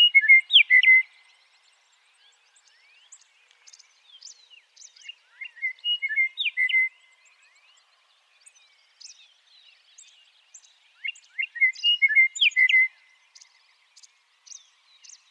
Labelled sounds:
Scott's Oriole (Icterus parisorum)
- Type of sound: dawn song